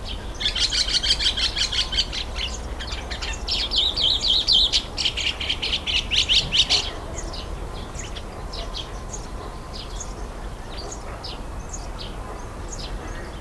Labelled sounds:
Daurian Starling (Agropsar sturninus)